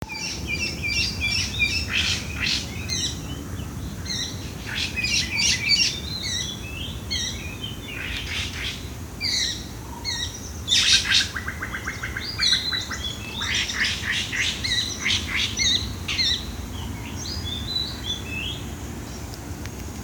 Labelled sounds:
Greater Racket-tailed Drongo (Dicrurus paradiseus)
- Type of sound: alarm call, declare territory
- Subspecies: paradiseus
- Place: Tambon Sai Ma, Amphoe Mueang Nonthaburi, Chang Wat Nonthaburi, Thailand
- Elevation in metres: 10
- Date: 2018-02-02 17:00